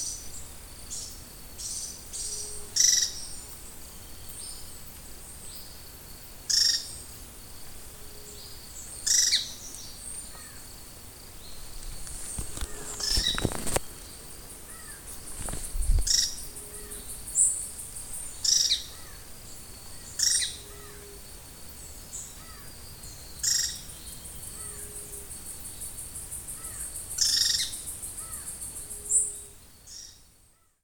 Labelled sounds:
Eye-ringed Tody-Tyrant (Hemitriccus orbitatus)
- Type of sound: call